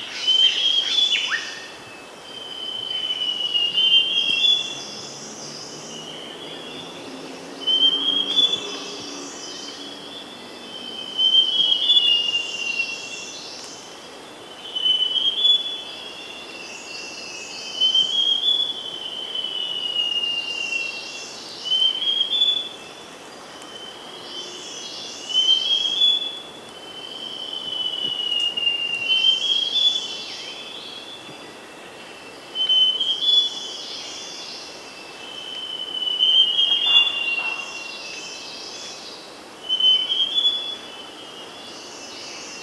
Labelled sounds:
Large Niltava (Niltava grandis)
- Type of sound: song